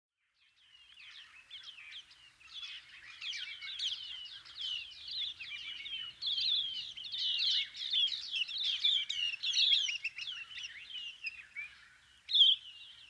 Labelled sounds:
Cape White-eye (Zosterops virens)
- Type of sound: call
- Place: Makhado Local Municipality (near Louis Trichardt), Vhembe District Municipality, Limpopo, South Africa
- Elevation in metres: 1100
- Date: 2023-09-12 07:30